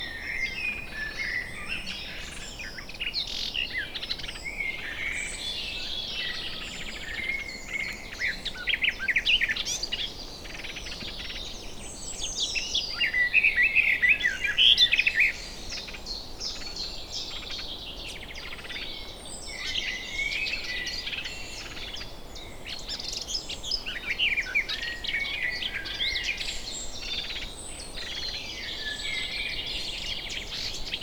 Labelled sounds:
Garden Warbler (Sylvia borin)
- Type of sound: song
- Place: Arrondissement de Poitiers (near Béruges), Vienne, Nouvelle-Aquitaine, France
- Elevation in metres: 150
- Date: 2023-05-05 16:00